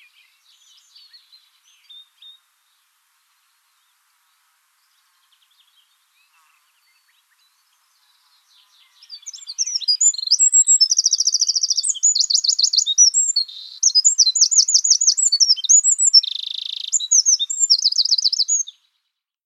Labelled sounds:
Eurasian Wren (Troglodytes troglodytes)
- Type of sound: song